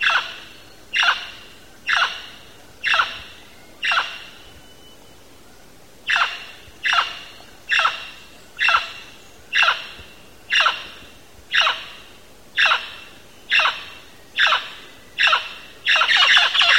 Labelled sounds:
Southern Mealy Amazon (Amazona farinosa)
- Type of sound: call